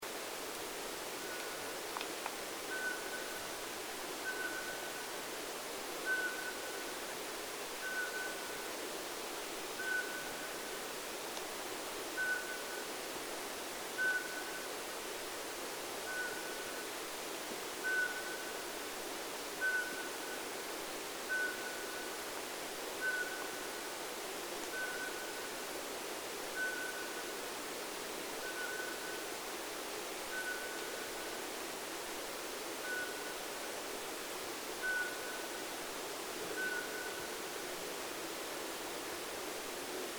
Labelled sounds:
Eurasian Pygmy Owl (Glaucidium passerinum)
- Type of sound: song
- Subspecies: passerinum
- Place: Bandrów Narodowy, Poland
- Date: 2012-10-02 18:20